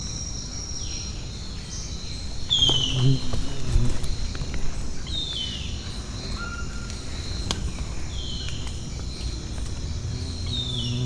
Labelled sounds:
White-browed Hawk (Leucopternis kuhli)
- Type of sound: song
- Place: Los Indios, Pando, BO, Bolivia
- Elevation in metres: 150
- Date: 2005-10-10 06:32
- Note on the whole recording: track T117. Habitat: Tall riverine forest. Weather: Clear, humid. Perch height: 30m. Distance to observer: 50m. Id-ed by: Voice. Sex of main vocalizer: ?. Number vocalizing: 2?